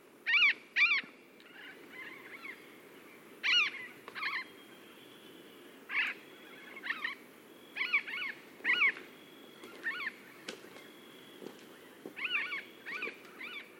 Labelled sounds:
Yellow-eared Parrot (Ognorhynchus icterotis)
- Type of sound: call
- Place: RNN El Loro Orejiamarillo, Jardin, Antioquia, Colombia
- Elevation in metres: 2000
- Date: 2017-01-06 16:30